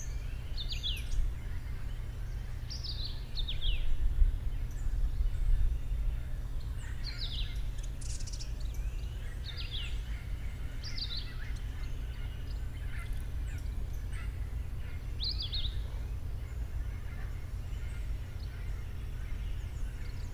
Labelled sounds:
Golden-fronted Greenlet (Pachysylvia aurantiifrons)
- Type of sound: song